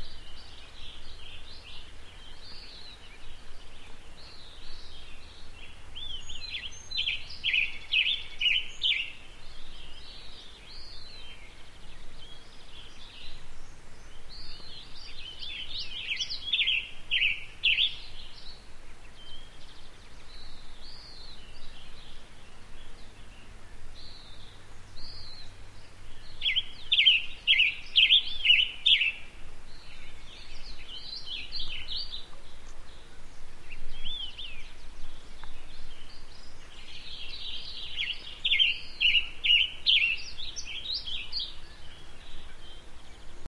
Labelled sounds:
Western Tanager (Piranga ludoviciana)
- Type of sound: song